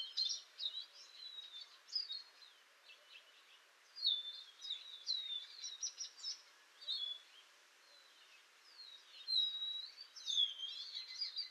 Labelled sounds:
Lesser Goldfinch (Spinus psaltria)
- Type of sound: song